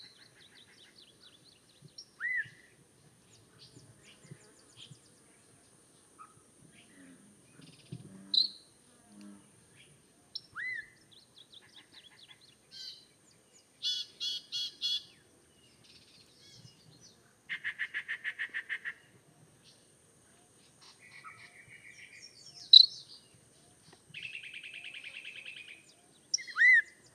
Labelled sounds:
Yellow-breasted Chat (Icteria virens)
- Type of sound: song